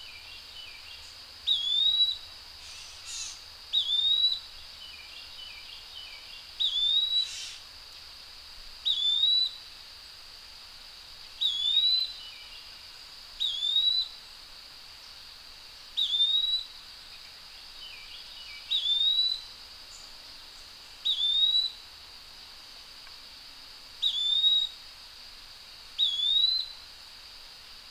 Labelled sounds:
Eastern Wood Pewee (Contopus virens)
- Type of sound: song